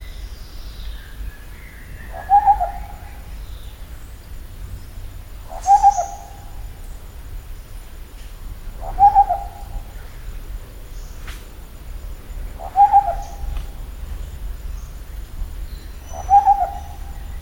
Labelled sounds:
Large Scimitar Babbler (Erythrogenys hypoleucos)
- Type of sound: call
- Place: Kaziranga National Park, Assam (Panbari), India
- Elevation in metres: 110
- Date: 2014-11-03 11:00
- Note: A pair in the area. Damp gully with dense vegetation